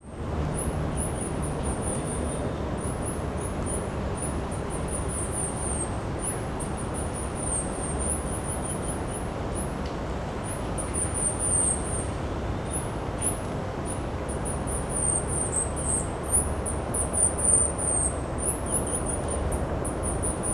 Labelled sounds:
Pectoral Sparrow (Arremon taciturnus)
- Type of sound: song
- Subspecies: taciturnus
- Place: Av. Bem-te-vi 02 (near Manaus), Manaus, Amazonas, Brazil
- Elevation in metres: 80
- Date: 2020-02-22 08:00